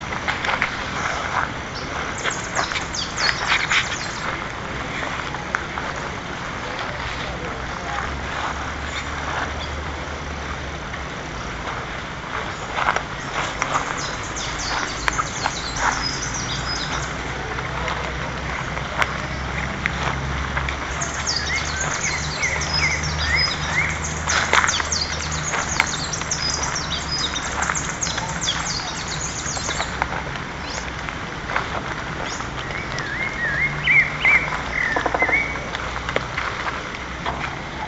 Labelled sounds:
Palm Tanager (Thraupis palmarum)
- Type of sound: song
- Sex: male
- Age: adult
- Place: INSCATA (near Puerto Ayacucho), Atures, Amazonas, Venezuela
- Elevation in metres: 60
- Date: 2011-03-21 17:00